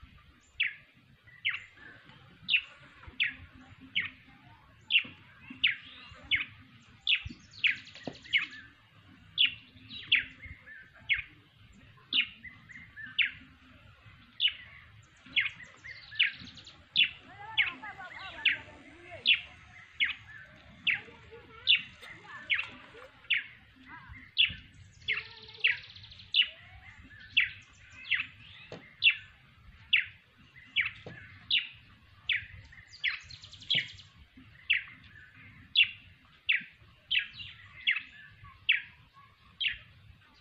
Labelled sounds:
Northern Grey-headed Sparrow (Passer griseus)
- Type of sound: call